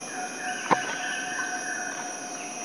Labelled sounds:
Red-naped Trogon (Harpactes kasumba)
- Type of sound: call
- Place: Seribu Riam, Murung Raya, Central Kalimantan, Indonesia
- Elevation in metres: 850
- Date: 2014-03-24 13:30